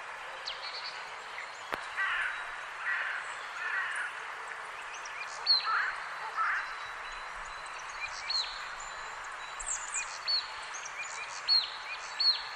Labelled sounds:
Marsh Tit (Poecile palustris)